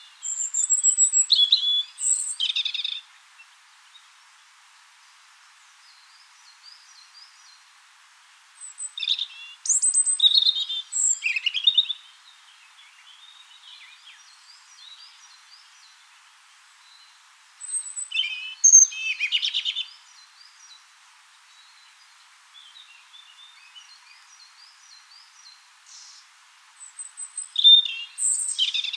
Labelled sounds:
European Robin (Erithacus rubecula)
- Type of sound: song
- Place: Arbus, Provincia del Medio Campidano, Sardegna, Italy
- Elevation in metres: 40
- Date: 2017-05-12 07:00